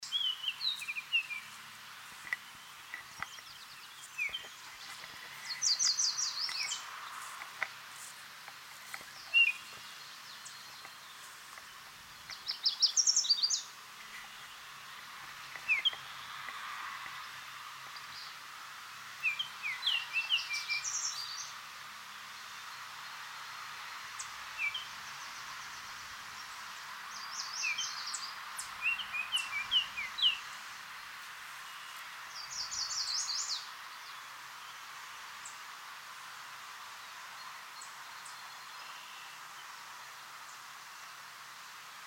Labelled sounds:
Baltimore Oriole (Icterus galbula)
- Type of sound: song
- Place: Gallagher Creek Park, Oakland County, Michigan, United States
- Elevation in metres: 280
- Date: 2016-05-25 10:00